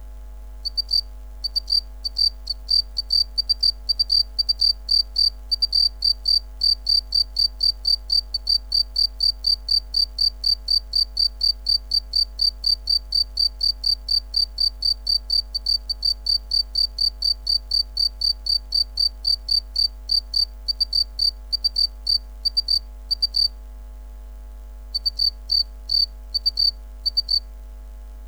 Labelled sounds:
Truljalia versicolor
- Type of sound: calling song
- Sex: male
- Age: adult
- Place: Chiang Mai, foothills of Doi Suthep, Huei Kaeo to Monthatarn Waterfall, Thailand
- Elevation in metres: 450
- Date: 1997-05-04 23:00
- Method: studio recording
- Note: Filename: 0855tru1.wav; light: dark; tape no.: SO3/97; filter: cut below 500 Hz; unterbrochener Gesang